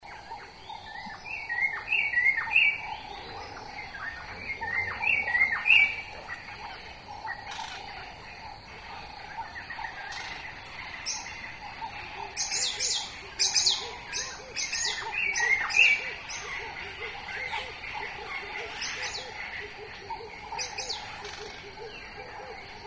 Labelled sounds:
White-browed Robin-Chat (Cossypha heuglini)
- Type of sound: song
- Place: Mapungubwe National Park, South Africa
- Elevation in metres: 500
- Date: 2011-04-15 05:45